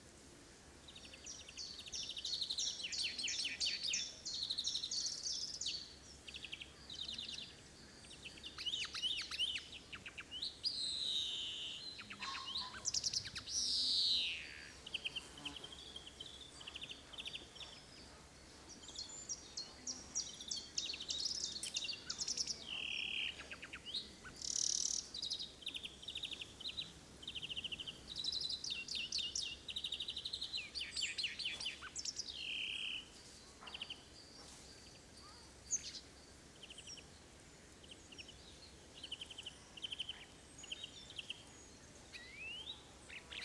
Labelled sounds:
European Greenfinch (Chloris chloris)
- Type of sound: song
- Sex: male
- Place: Schiermonnikoog, Schiermonnikoog, Friesland, Netherlands
- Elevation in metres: 2
- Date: 2022-03-24 12:48
- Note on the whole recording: Bird singing from a birch tree, a few m above the recorder. Olympus LS12 with 2 Primo EM172 mics